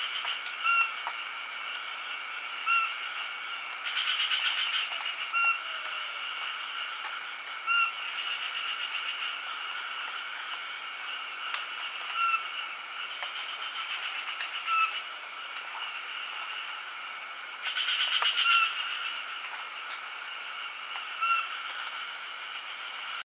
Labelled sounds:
Simeulue Scops Owl (Otus umbra)
- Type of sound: song